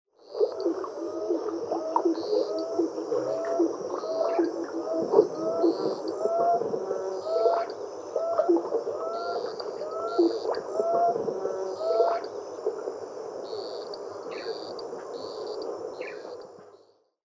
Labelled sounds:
Red-chested Flufftail (Sarothrura rufa)
- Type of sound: song
- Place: Lake Mweru around Chabilikila, Luapula province, Zambia
- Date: 2016-09-18 07:00